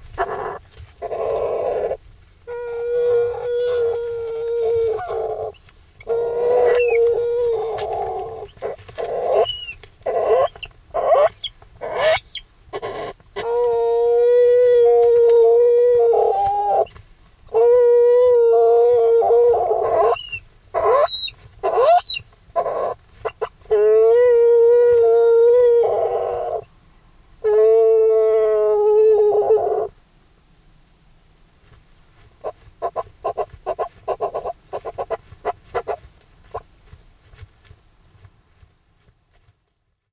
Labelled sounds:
Magenta Petrel (Pterodroma magentae)
- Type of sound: duet